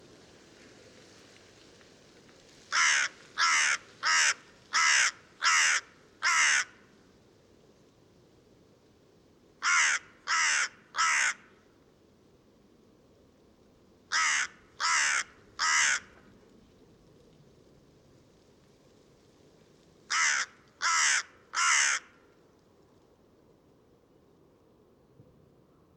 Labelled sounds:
Hooded Crow (Corvus cornix)
- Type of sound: call
- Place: Farsid (near Rostellan), Cork, County Cork, Ireland
- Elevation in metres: 10
- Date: 2022-04-01 17:00